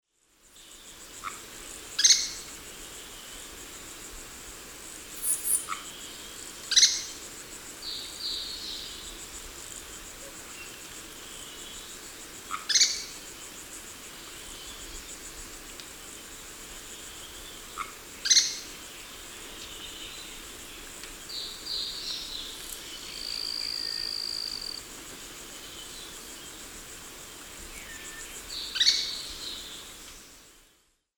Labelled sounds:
Striped Treehunter (Thripadectes holostictus)
- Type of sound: call
- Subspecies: holostictus
- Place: Napo: 'Cabañas San Isidro', 1-2 km SW Cosanga, Ecuador
- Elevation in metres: 2100